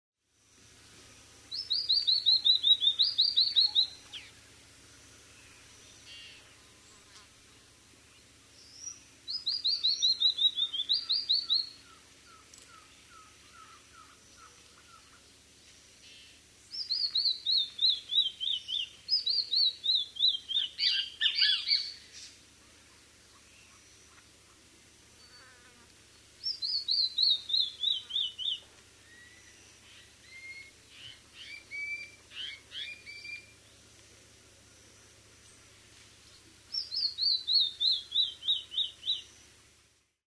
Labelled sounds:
Tropical Gnatcatcher (Polioptila plumbea)
- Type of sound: song
- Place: Sabanitas, Inirida, Guainia, Colombia
- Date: 2021-11-23 07:00